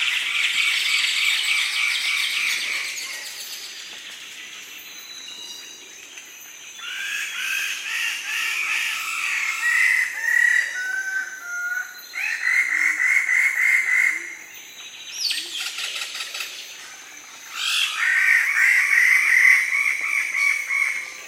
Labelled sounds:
Standardwing (Semioptera wallacii)